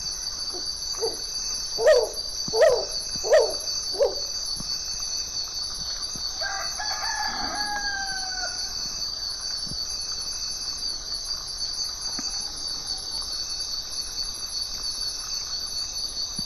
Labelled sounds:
Mottled Owl (Strix virgata)
- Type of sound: song
- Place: Casa Maria, Carabobo, Venezuela
- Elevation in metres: 700
- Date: 1997-12-23 04:30
- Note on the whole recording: ID certainty 100%. (Archiv. tape 63 side A track 40 seq. A)